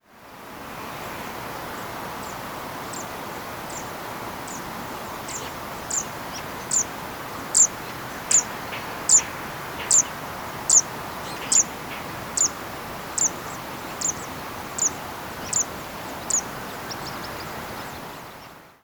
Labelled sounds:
Zitting Cisticola (Cisticola juncidis)
- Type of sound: flight call
- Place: Marjal dels Moros (Sagunt), Valencia, Comunidad Valenciana, Spain
- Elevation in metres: 0
- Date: 2020-06-11 07:50